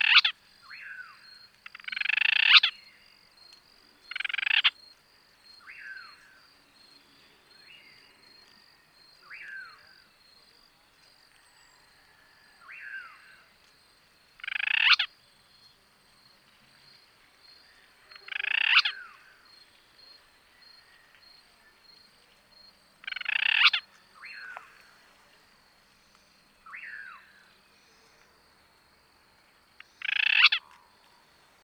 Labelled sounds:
White-throated Flycatcher (Empidonax albigularis)
- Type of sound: song